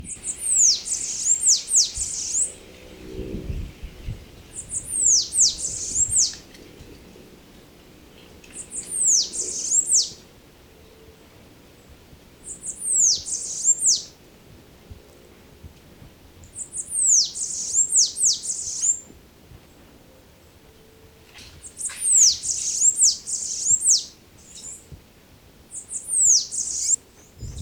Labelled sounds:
Bananaquit (Coereba flaveola)
- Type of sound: song
- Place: Santa Rita do Passa Quatro, São Paulo, Brazil
- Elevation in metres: 600
- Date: 2017-09-06 12:00